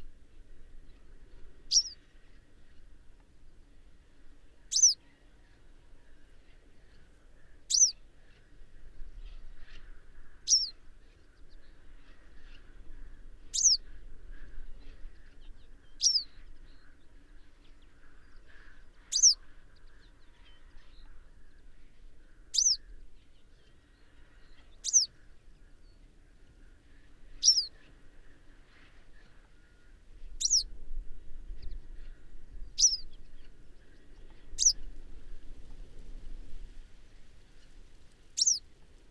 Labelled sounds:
Western Yellow Wagtail (Motacilla flava)